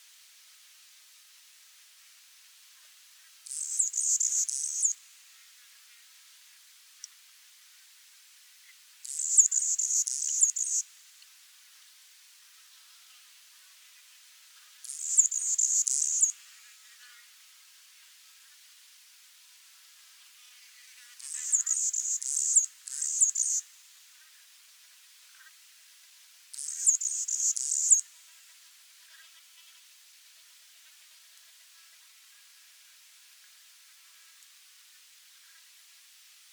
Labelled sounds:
Anna's Hummingbird (Calypte anna)
- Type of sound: song